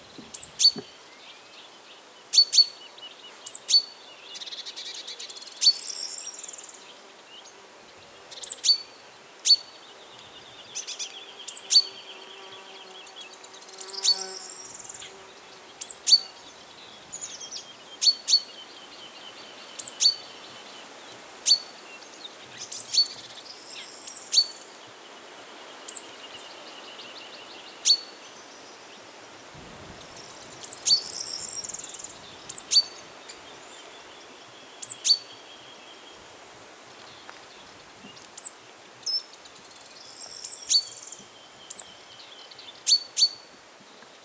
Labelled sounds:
Great Tit (Parus major)
- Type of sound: call
- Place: Tierra de Barros (near Hornachos), Badajoz, Extremadura, Spain
- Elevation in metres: 500
- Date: 2020-06-04 09:00